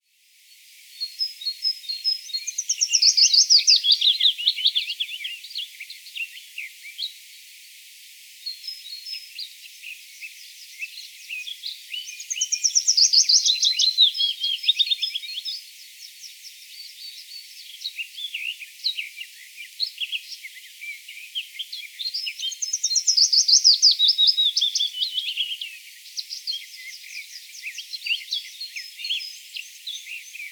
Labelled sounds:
Willow Warbler (Phylloscopus trochilus)
- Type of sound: song
- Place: Badra-Kleiner Eller, Kyffhaeuser, Thueringen, Germany
- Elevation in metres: 230